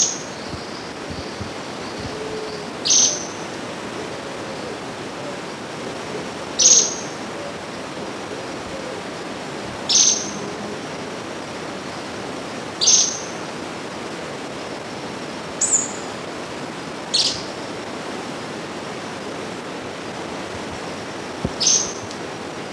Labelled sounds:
Ochre-breasted Foliage-gleaner (Anabacerthia lichtensteini)
- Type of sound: call